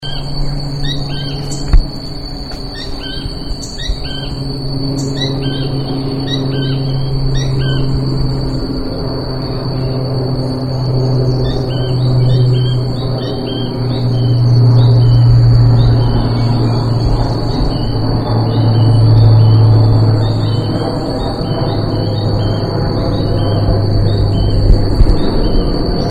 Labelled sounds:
Stripe-breasted Spinetail (Synallaxis cinnamomea)
- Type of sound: song
- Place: Laguna de Pedro Palo, Cundinamarca, Colombia
- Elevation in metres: 2000
- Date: 2009-08-16 08:00